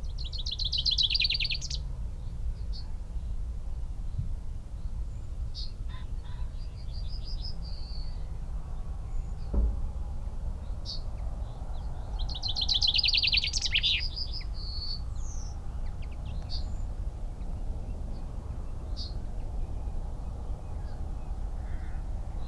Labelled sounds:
Common Chaffinch (Fringilla coelebs)
- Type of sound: song